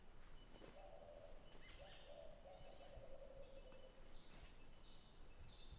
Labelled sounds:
Island Bronze-naped Pigeon (Columba malherbii)
- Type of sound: song
- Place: Monte Carmo, Sao Tome
- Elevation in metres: 130
- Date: 2013-04-28 09:30
- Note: Generally difficult to observe. Called from canopy in primary forest